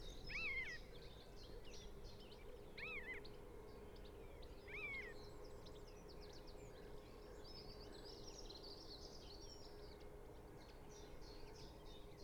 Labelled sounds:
Common Buzzard (Buteo buteo)
- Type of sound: call, flight call
- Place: Ryedale District, (near West Lutton), North Yorkshire, England, United Kingdom
- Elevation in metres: 90
- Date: 2019-04-20 07:04
- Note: Buzzard call ... not filtered ... parabolic ... background noise